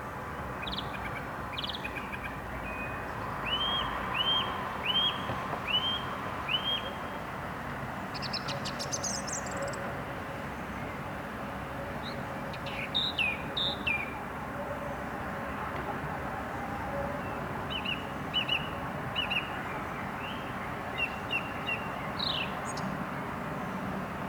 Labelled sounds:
Song Thrush (Turdus philomelos)
- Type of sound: song